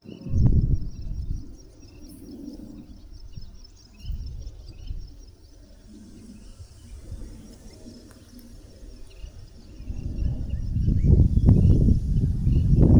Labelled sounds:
Oriental Pratincole (Glareola maldivarum)
- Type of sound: flight call
- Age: adult
- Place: Shanghai, Shanghai, China
- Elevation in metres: 0
- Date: 2023-04-22 13:54